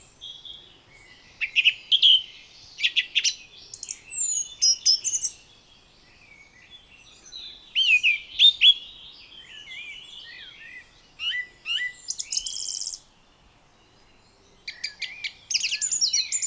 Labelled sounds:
Song Thrush (Turdus philomelos)
- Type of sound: song
- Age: adult
- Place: Bathampton Wood, Bathampton Down, Bath and North East Somerset, England, United Kingdom
- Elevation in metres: 180
- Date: 2020-04-19 07:06
- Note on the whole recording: Edited below 300 Hz to remove some light handling noise. You can hear the wind moving through the tree tops and dislodging water drops which fall to the ground